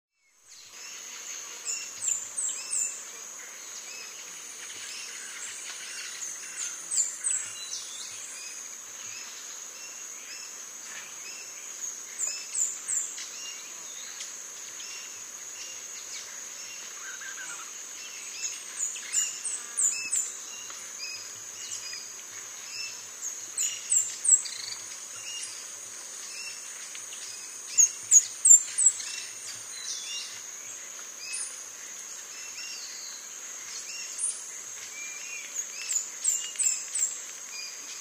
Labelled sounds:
Speckled Spinetail (Cranioleuca gutturata)